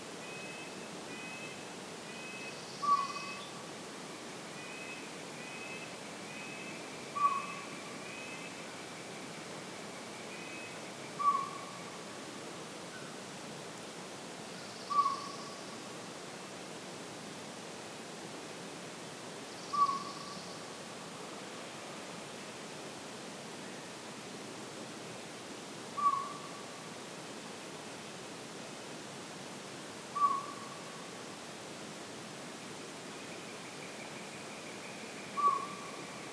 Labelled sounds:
Northern Pygmy Owl (Glaucidium californicum)
- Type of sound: call